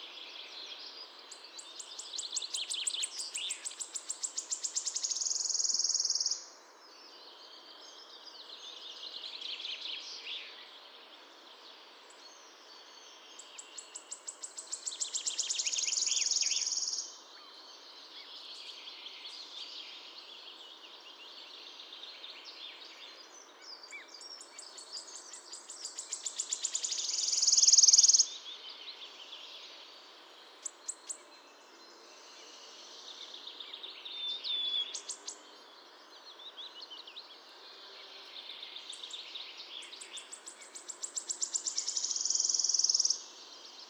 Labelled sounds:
Wood Warbler (Phylloscopus sibilatrix)
- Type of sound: song